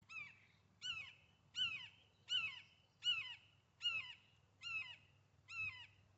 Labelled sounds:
Red-shouldered Hawk (Buteo lineatus)
- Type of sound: call
- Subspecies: elegans
- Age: adult
- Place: Sand Canyon, Santa Clarita, Los Angeles County, California, United States
- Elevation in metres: 513
- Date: 2020-12-25 15:43
- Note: The hawk was very visible and looked like a younger adult from the size and plumage; it had greyer wings and a greyer head than usual, while the chest featured a mix of white and brown colors on the feathers. It was perched and calling from a high, naked branch of a coast live oak (Quercus agrifolia) which was near a street (Tannahill Ave). The surrounding area is a dry, coast live oak grove filled with various small songbirds, mourning doves, crows, and woodpeckers. The hawk was getting lightly mobbed by crows while we were there, and it took the crows quite a bit of time to eventually chase the hawk away